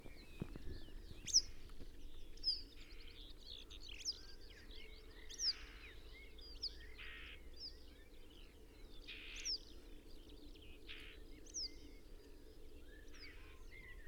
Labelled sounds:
Western Yellow Wagtail (Motacilla flava)
- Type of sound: call, flight call
- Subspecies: flavissima
- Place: Ryedale District, (near Helperthorpe), North Yorkshire, England, United Kingdom
- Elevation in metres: 80
- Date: 2019-06-03 05:40